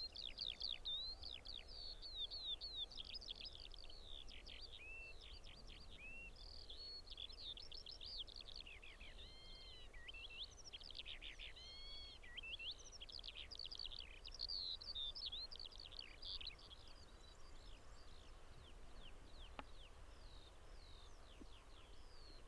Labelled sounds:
Eurasian Skylark (Alauda arvensis)
- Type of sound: song